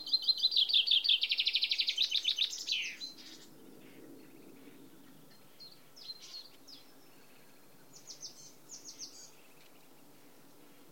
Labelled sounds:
Common Chaffinch (Fringilla coelebs)
- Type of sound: song